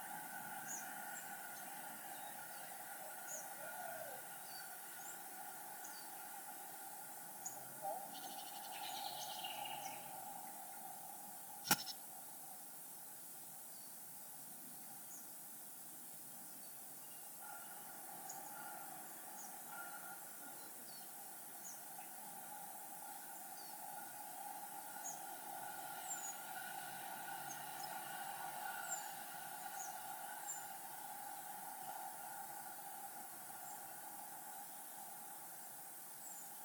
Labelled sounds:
Hawfinch (Coccothraustes coccothraustes)
- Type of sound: call